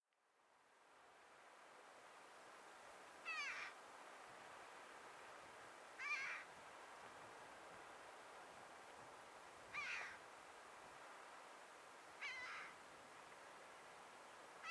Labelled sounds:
Red-billed Chough (Pyrrhocorax pyrrhocorax)
- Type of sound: call, flight call
- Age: adult
- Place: Melmore Head, Ireland
- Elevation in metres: 10
- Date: 2020-07-12 10:00
- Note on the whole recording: Bird calling whilst feeding at quite close range on headland, then flying. High pass filter at 12db / 1000Hz applied to reduce rather marked wind hum